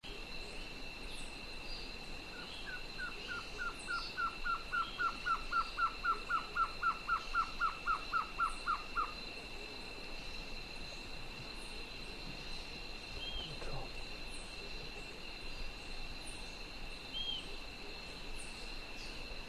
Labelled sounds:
Gartered Trogon (Trogon caligatus)
- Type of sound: Song
- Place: Bosawás, Nicaragua
- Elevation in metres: 0
- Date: 2004-04-10 10:00